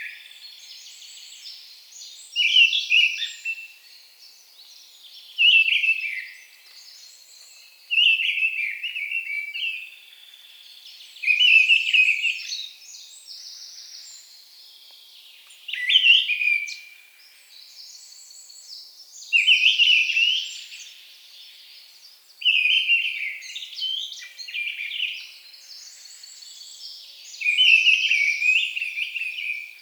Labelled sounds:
Mistle Thrush (Turdus viscivorus)
- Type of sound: song